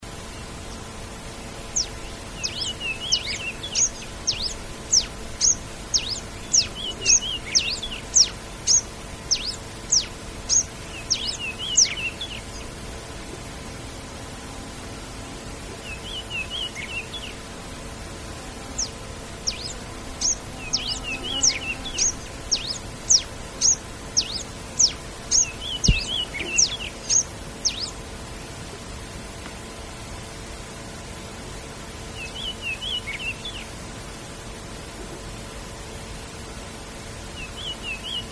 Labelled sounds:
Rusty-browed Warbling Finch (Microspingus erythrophrys)
- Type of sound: dawn song
- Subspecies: erythrophrys
- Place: Catamarca: between Las Juntas and La Silleta, Argentina
- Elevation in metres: 2000
- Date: 2022-11-24 05:51